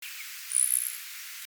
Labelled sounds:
Rufous Hummingbird (Selasphorus rufus)
- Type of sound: wing noise
- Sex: male
- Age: adult
- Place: 2310 North Wygant Street, North Portland, Multnomah County, Oregon, United States
- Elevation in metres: 60
- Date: 2019-04-01 09:56
- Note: Bird taking flight from feeder